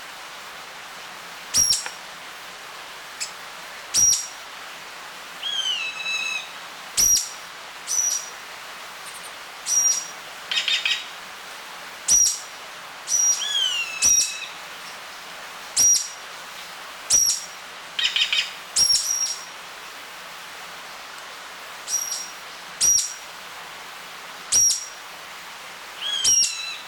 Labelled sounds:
Inca Jay (Cyanocorax yncas)
- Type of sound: imitation, song
- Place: Alto Bonito, Cañón del río Barbas, Vereda Cruces, Filandia, Quindío, Colombia
- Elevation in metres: 1850
- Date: 2009-03-13 10:15